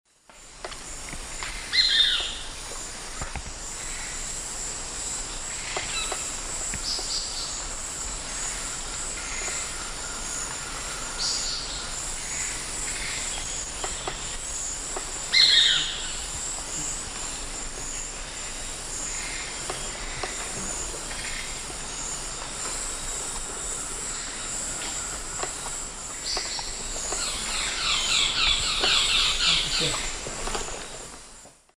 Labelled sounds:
Grey-capped Flycatcher (Myiozetetes granadensis)
- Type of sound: call, song
- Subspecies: obscurior
- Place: Sucumbíos: 'Sacha Lodge', n bank Río Napo, Ecuador
- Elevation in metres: 220